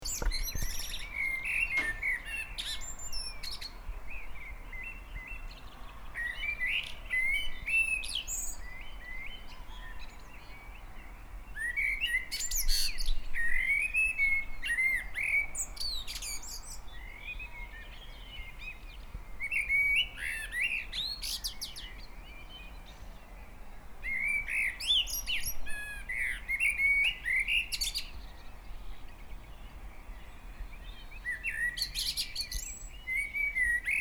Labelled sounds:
Common Blackbird (Turdus merula)
- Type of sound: song
- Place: Oakham, Rutland, England, United Kingdom
- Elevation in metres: 110
- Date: 2019-04-05 05:40